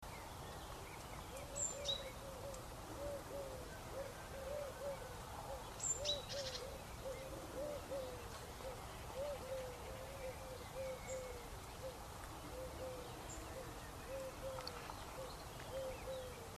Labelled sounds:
Great Tit (Parus major)
- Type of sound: call
- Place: Handschuhsheimer Feld, (near Heidelberg), Baden-Württemberg, Germany
- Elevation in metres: 110
- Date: 2019-07-07 05:00